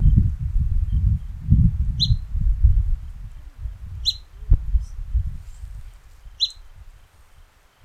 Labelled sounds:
Hammond's Flycatcher (Empidonax hammondii)
- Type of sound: call
- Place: Madera Canyon--Proctor Rd. to Whitehouse Rec. Area, Pima County, Arizona, United States
- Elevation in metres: 1400
- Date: 2022-10-08 08:00